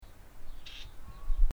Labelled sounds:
Marsh Warbler (Acrocephalus palustris)
- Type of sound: call
- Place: Junction (near Virkie), Shetland Islands, Scotland, United Kingdom
- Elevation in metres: 20
- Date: 2021-06-03 20:00
- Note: Call from bird in densely vegetated garden